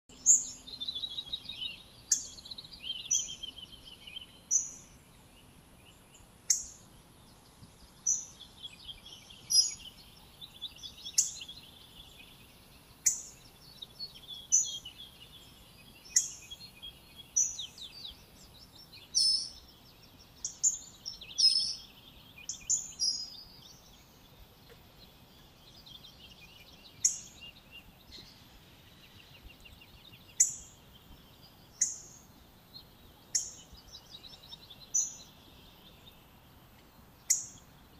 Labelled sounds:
Hawfinch (Coccothraustes coccothraustes)
- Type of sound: call, song
- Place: Dahme-Spreewald (near Heidesee), Brandenburg, Germany
- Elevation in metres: 50
- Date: 2018-04-23 06:35